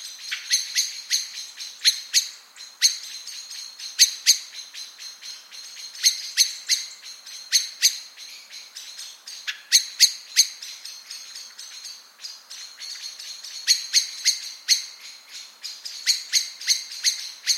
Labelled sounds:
Common Blackbird (Turdus merula)
- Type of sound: call